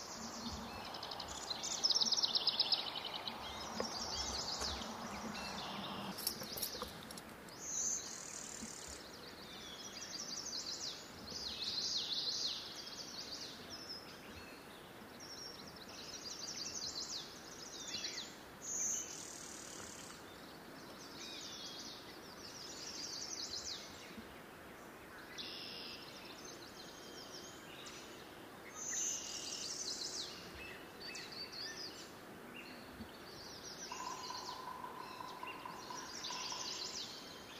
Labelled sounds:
Blue-winged Warbler (Vermivora cyanoptera)
- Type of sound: song